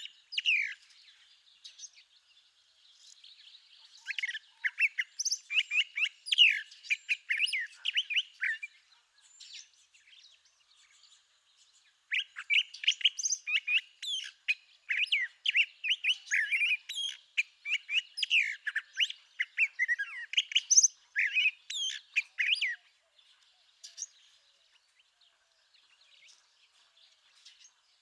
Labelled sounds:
Curve-billed Thrasher (Toxostoma curvirostre)
- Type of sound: song